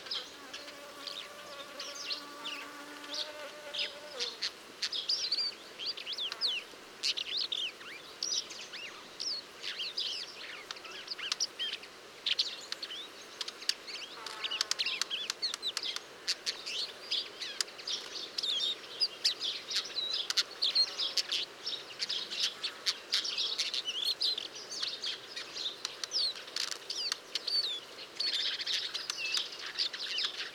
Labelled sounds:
Pied Wheatear (Oenanthe pleschanka)
- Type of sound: song